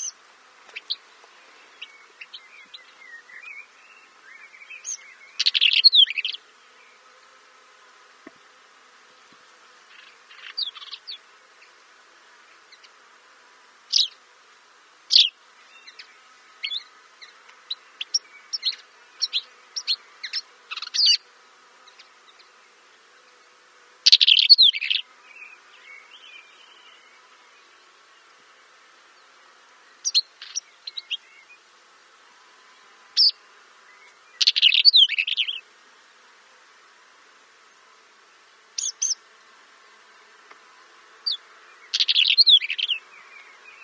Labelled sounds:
Western Black-eared Wheatear (Oenanthe hispanica)
- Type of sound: song